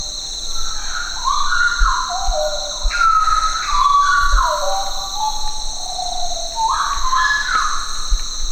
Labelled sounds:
Hooded Butcherbird (Cracticus cassicus)
- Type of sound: song
- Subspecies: hercules
- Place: Papua New Guinea Riverside Guest House, Lebudowa Bay, Normanby Island, Milne Bay Province, Papua New Guinea
- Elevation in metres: 1
- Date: 2009-02-26